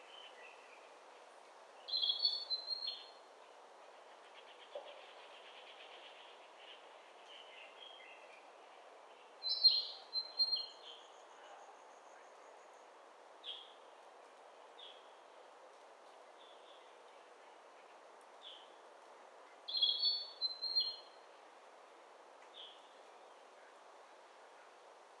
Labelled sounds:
Narcissus Flycatcher (Ficedula narcissina)
- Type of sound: song